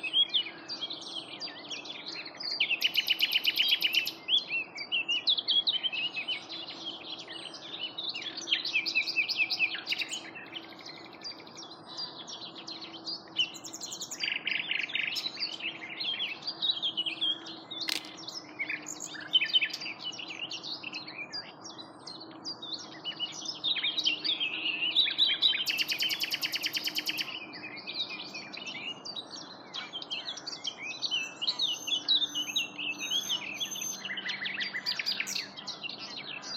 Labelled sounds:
Common Nightingale (Luscinia megarhynchos)
- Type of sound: song